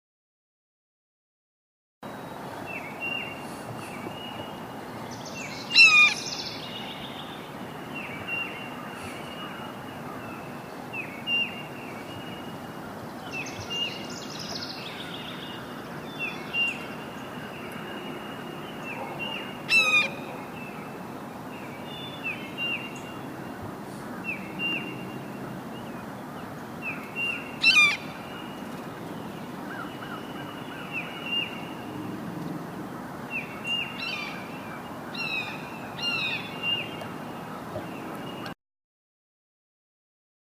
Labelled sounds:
Blue Jay (Cyanocitta cristata)
- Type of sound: call, imitation
- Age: adult
- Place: City of Jamestown, Chautauqua County, New York, United States
- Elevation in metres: 460
- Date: 2023-05-29 05:30
- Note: 52° F Clear Skies, Wind 1 on the Beaufort Scale Red-shouldered Hawk Imitation. High Pass Filter Used at 250 hZ, Normalized to -3dB. Background Species: Tufted Titmouse, American Crow, House Wren